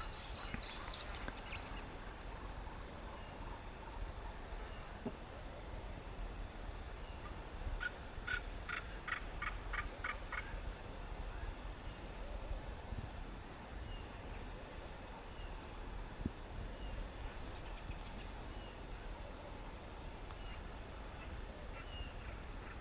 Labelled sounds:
Northern Black Korhaan (Afrotis afraoides)
- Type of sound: call